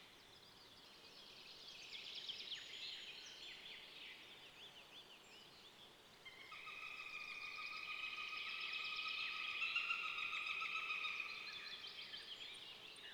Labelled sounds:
Northern Goshawk (Accipiter gentilis)
- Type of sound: call